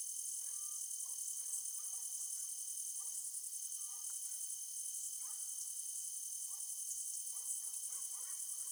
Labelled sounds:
Italian Ornate Bush-cricket (Metaplastes pulchripennis)
- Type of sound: calling song
- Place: Arrondissement de Sartène (near Bonifacio), Corse-du-Sud, Corsica, France
- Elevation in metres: 80
- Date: 2022-07-01 01:00